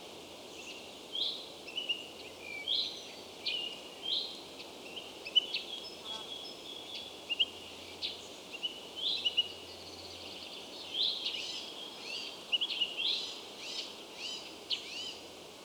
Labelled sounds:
Booted Eagle (Hieraaetus pennatus)